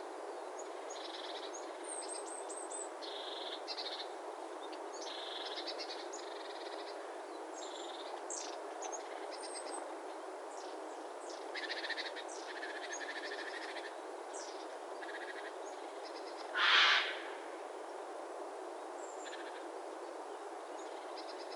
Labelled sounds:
Long-tailed Tit (Aegithalos caudatus)